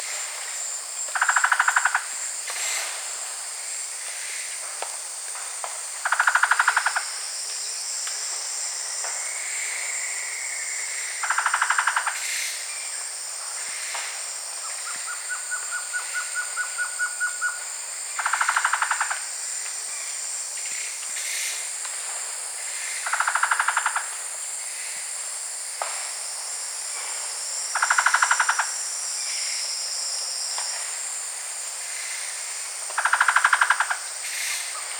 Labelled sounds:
Blue-crowned Trogon (Trogon curucui)
- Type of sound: call
- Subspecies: peruvianus
- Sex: female
- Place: Sani Lodge, Sucumbíos, Ecuador
- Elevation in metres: 240
- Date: 2019-05-17 11:00
- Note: same male as in XC475316 singing in the background